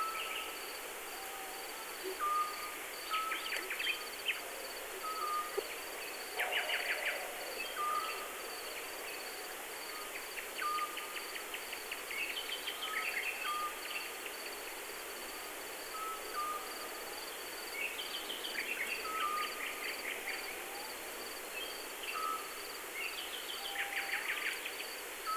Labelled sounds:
Eurasian Scops Owl (Otus scops)